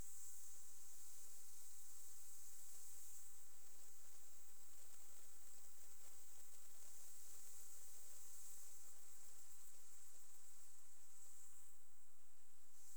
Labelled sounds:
Upland Green Bush-cricket (Tettigonia cantans)
- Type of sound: calling song
- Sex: male
- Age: adult
- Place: Lac d'Oredon to Col de Menté (by car), France
- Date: 2020-08-13 17:09